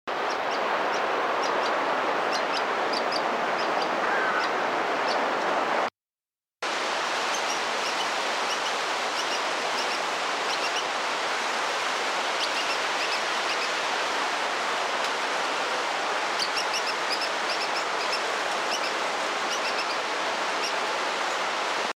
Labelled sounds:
Creamy-crested Spinetail (Cranioleuca albicapilla)
- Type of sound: call
- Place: Cuzco: 'Inca Trail' between Wynnawaynu and Machu Picchu, Peru
- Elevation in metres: 3300